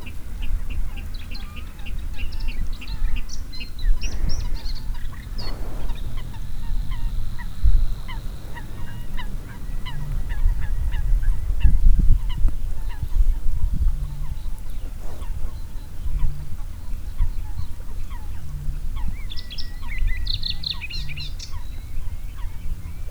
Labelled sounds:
Moustached Warbler (Acrocephalus melanopogon)
- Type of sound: song